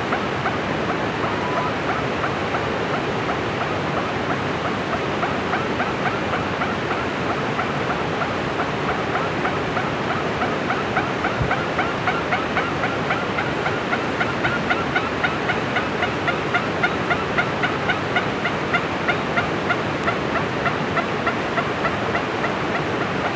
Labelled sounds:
Bearded Guan (Penelope barbata)